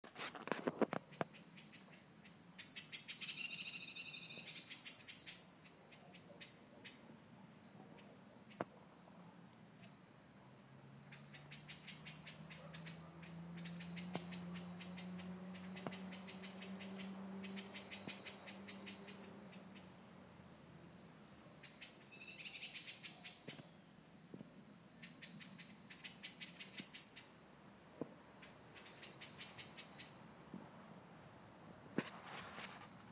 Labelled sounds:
Red-crowned Ant Tanager (Habia rubica)
- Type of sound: alarm call
- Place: Cotia, Cotia, São Paulo, Brazil
- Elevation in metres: 900
- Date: 2016-07-18 08:00